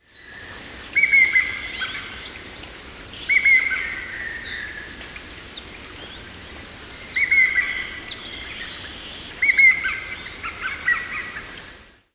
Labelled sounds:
Scaly-bellied Woodpecker (Picus squamatus)
- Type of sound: call
- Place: Sindhupalchok (near Helambu), Bagmati, Central Region, Nepal
- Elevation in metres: 3500
- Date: 2013-03-25 10:00